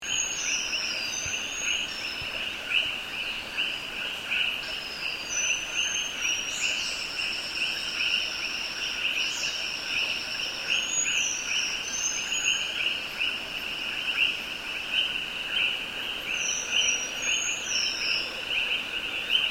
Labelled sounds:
Bundok Flycatcher (Ficedula luzoniensis)
- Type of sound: song
- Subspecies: nigrorum
- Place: Negros; Mt. Canlaon, Philippines
- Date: 2010-05-03
- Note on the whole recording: Previously published on AVoCet as AV10685. Certainty: slightly less than 100%. ID determined by: not seen; recordist 95% confident. GPS: estimate from Google Earth